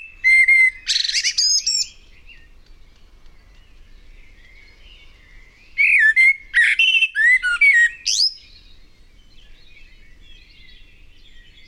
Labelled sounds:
Common Blackbird (Turdus merula)
- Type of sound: song